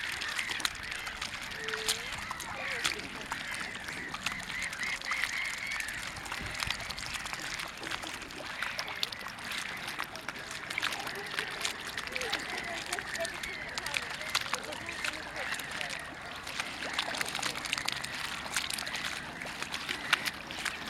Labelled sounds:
Mute Swan (Cygnus olor)
- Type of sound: call